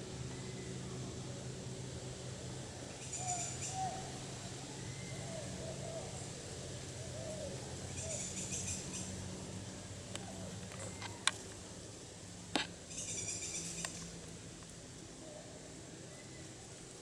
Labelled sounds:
Red-crowned Ant Tanager (Habia rubica)
- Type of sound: alarm call